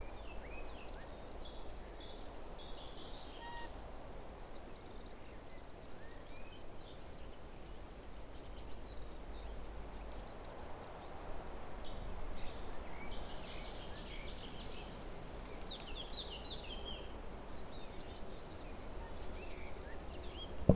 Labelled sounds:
European Serin (Serinus serinus)
- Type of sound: song
- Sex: male
- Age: adult
- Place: Lagoa da Estacada, Portugal
- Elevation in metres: 0
- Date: 2023-03-17 10:32